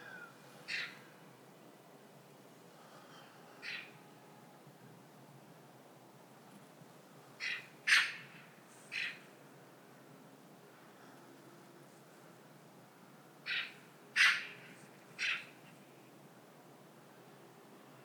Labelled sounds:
Eurasian Magpie (Pica pica)
- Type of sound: call